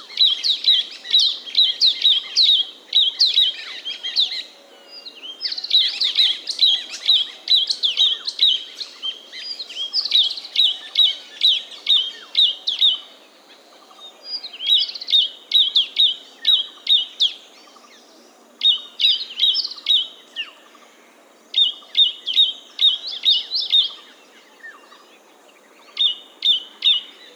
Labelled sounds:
Hill Prinia (Prinia superciliaris)
- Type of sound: call